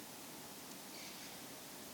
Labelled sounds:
Ring Ouzel (Turdus torquatus)
- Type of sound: nocturnal flight call
- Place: Raizeux, Yvelines, Île-de-France, France
- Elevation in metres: 130
- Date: 2021-10-25 02:30